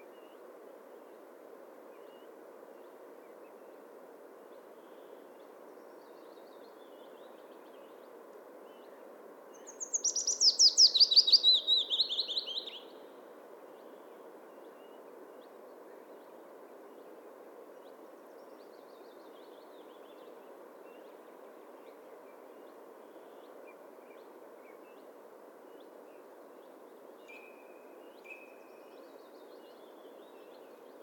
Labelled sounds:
Willow Warbler (Phylloscopus trochilus)
- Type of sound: song